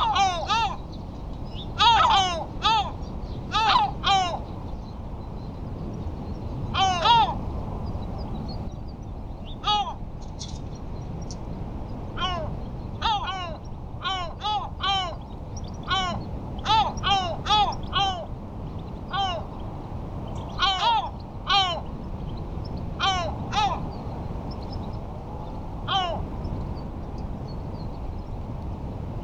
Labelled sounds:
Yellow-legged Gull (Larus michahellis)
- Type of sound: call